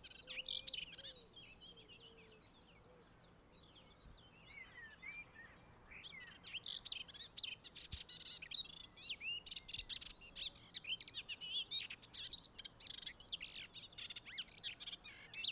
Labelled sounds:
Melodious Warbler (Hippolais polyglotta)
- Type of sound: song